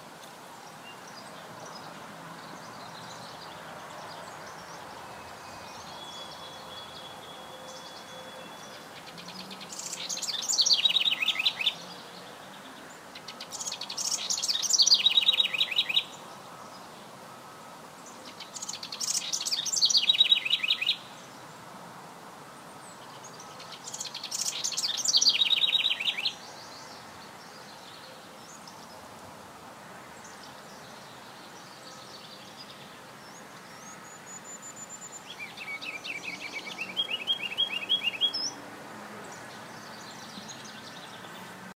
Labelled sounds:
Ruby-crowned Kinglet (Corthylio calendula)
- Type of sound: song